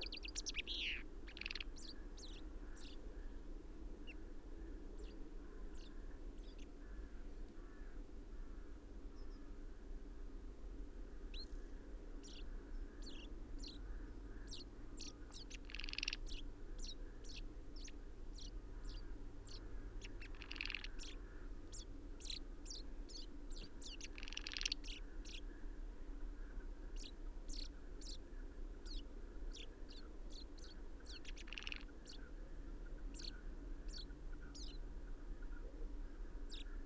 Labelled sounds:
Common Chaffinch (Fringilla coelebs)